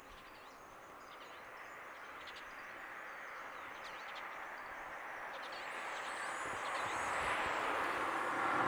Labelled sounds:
Austral Blackbird (Curaeus curaeus)
- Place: Tolhuin, Tolhuin, Tierra del Fuego Province, Argentina
- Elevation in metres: 70
- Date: 2022-12-05 09:30